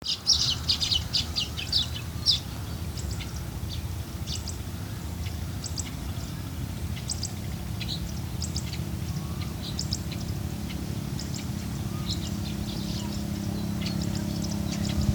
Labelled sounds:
Asian Golden Weaver (Ploceus hypoxanthus)
- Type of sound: call
- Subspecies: chryseus
- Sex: female, male
- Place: Tambon Rahaeng, Amphoe Lat Lum Kaeo, Chang Wat Pathum Thani, Thailand
- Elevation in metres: 10
- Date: 2018-02-09 10:30
- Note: Nesting by roadside on medium scrubs. Female with the 'chuk' call while male is the noisy one